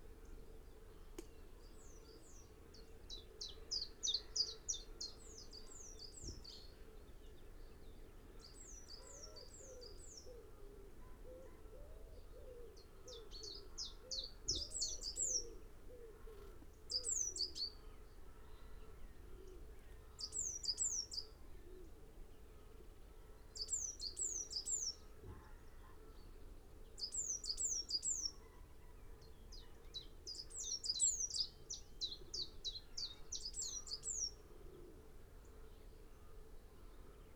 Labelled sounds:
Common Chiffchaff (Phylloscopus collybita)
- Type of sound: song
- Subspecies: collybita
- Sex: male
- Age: adult
- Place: Ryedale District (near West Lutton), North Yorkshire, England, United Kingdom
- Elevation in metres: 100
- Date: 2022-04-03 07:40